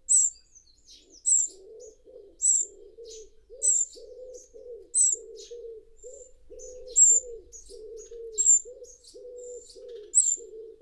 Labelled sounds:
Eurasian Wren (Troglodytes troglodytes)
- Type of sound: call